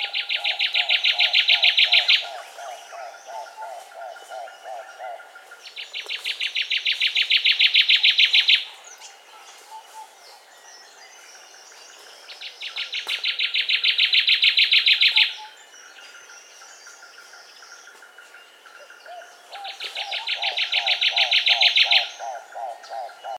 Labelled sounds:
Evergreen Forest Warbler (Bradypterus lopezi)
- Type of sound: song